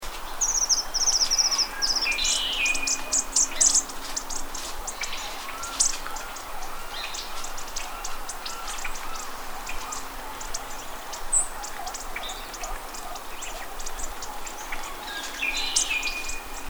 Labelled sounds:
American Bushtit (Psaltriparus minimus)
- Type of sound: call
- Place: Rocky Point Bird Observatory, Metchosin, Vancouver Island, BC, Canada
- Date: 2012-09-24 08:04